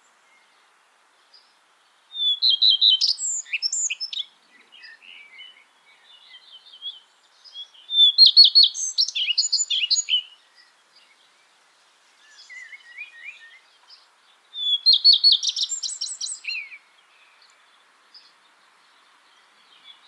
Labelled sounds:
Common Redstart (Phoenicurus phoenicurus)